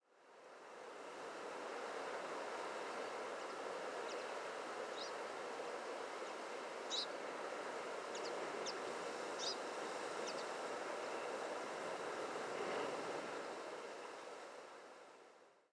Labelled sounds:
Twite (Linaria flavirostris)
- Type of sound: flight call
- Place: Landsort, Nynäshamn Municipality, Stockholms län, Sweden
- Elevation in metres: 10
- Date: 2022-10-19 11:00